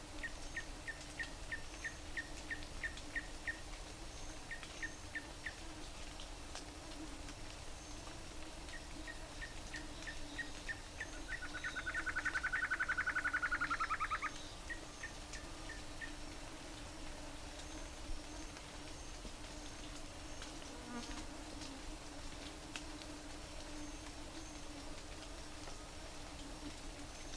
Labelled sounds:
Amazonian Antshrike (Thamnophilus amazonicus)